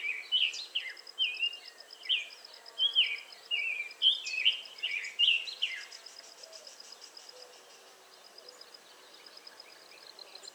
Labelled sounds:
Summer Tanager (Piranga rubra)
- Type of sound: song